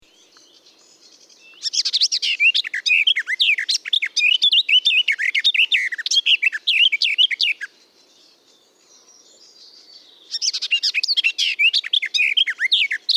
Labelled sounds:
Garden Warbler (Sylvia borin)
- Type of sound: song
- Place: Weilheim-Schongau (near Pähl), Upper Bavaria, Bavaria, Germany
- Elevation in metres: 550
- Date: 2014-06-14 06:00